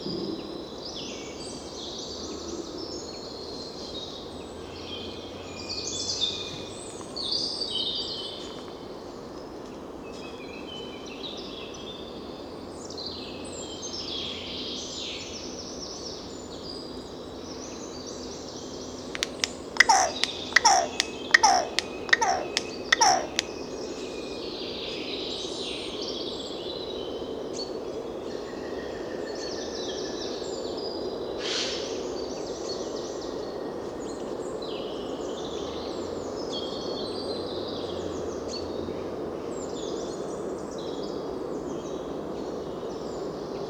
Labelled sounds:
Carrion Crow (Corvus corone)